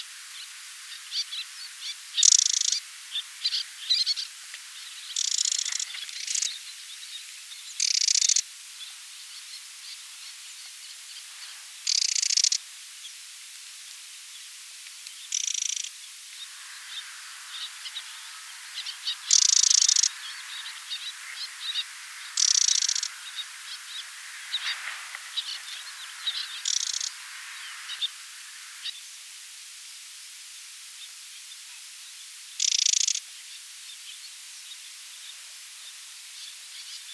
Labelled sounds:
Spectacled Warbler (Curruca conspicillata)
- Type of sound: call
- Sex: male
- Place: Saintes-Maries-de-la-Mer, Bouches-du-Rhône, Provence-Alpes-Côte d'Azur, France
- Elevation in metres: 0
- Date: 2017-05-26 20:00